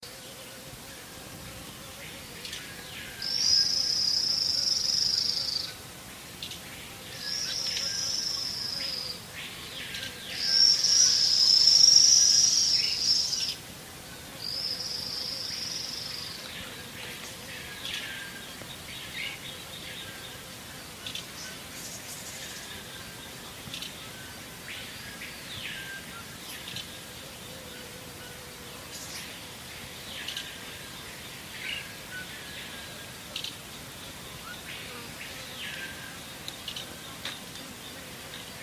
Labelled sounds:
White-tipped Swift (Aeronautes montivagus)
- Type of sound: flight call
- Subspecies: tatei
- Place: inselberg Mamilihpan, Maripasoula, French Guiana
- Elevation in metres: 320
- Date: 2018-10-10 11:00